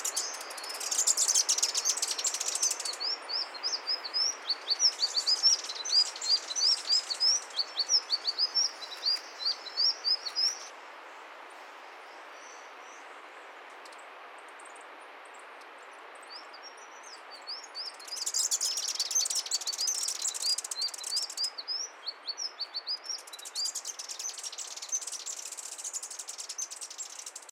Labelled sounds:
White-fronted Whitestart (Myioborus albifrons)